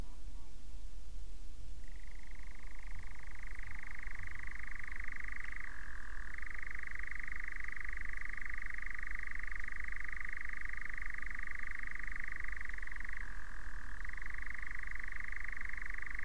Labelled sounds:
European Nightjar (Caprimulgus europaeus)
- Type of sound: flight call, song, Wing clap
- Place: Bishops Wood, near Chipnall, Shropshire/Staffordshire, England, United Kingdom
- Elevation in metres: 140
- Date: 2022-06-19 03:30